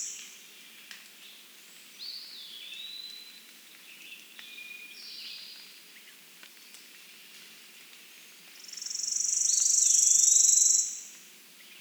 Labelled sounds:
Worm-eating Warbler (Helmitheros vermivorum)
- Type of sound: song